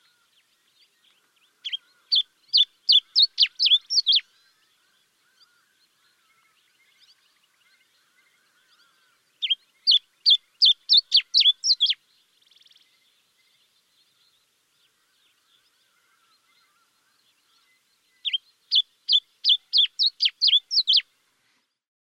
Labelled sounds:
Cape Bunting (Emberiza capensis)
- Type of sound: song